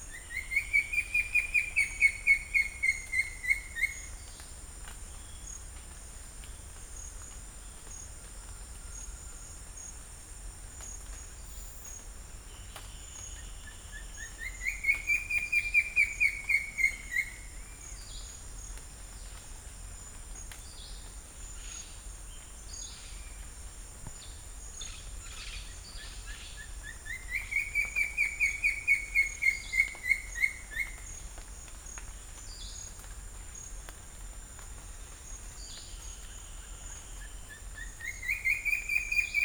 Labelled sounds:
Cocoa Woodcreeper (Xiphorhynchus susurrans)
- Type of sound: song